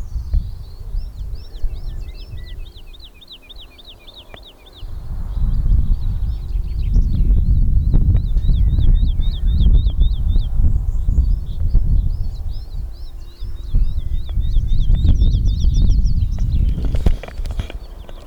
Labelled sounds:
Woodlark (Lullula arborea)
- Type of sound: song